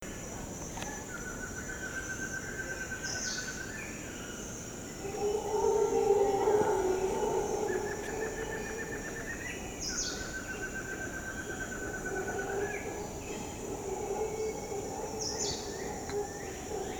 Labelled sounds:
Black-crowned Antshrike (Thamnophilus atrinucha)
- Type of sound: song
- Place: Punta Uva, Limón, Costa Rica
- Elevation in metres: 10
- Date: 2017-02-08 06:30
- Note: Duet song of a pair of an unknown antbird (Barred Antshrike or Black-crowned Antshrike (syn. Western Slaty Antshrike). I heard this song near Punta Uva, Costa Rica (caribbean slope). Can somebody help me with the identification? Thank you very much in advance